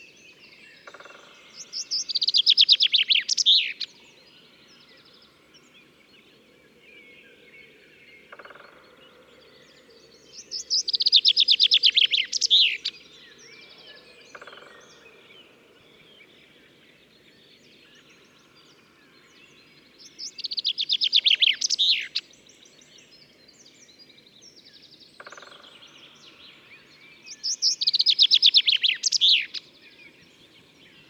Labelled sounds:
Common Chaffinch (Fringilla coelebs)
- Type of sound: song
- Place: Valles pagasts, Latvia
- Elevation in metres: 50
- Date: 2007-03-31 07:35